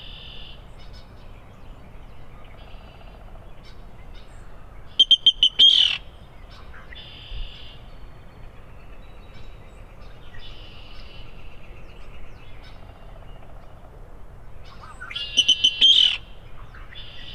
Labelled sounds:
Virginia Rail (Rallus limicola)
- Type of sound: call